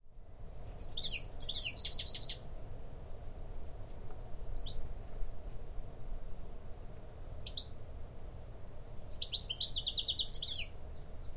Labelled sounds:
European Goldfinch (Carduelis carduelis)
- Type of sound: call, song
- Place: Galway, County Galway, Ireland
- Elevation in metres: 20
- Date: 2016-07-15 06:30